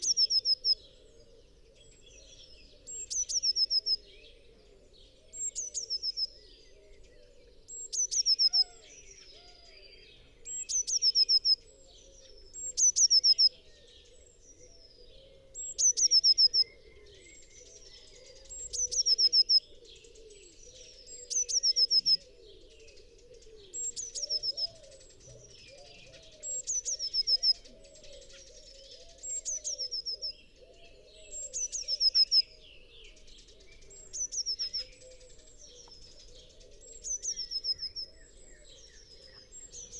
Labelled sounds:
Eurasian Blue Tit (Cyanistes caeruleus)
- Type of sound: song